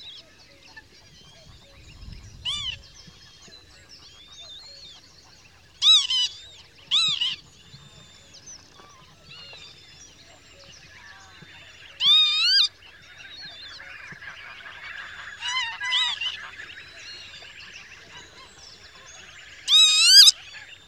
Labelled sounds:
Northern Lapwing (Vanellus vanellus)
- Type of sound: call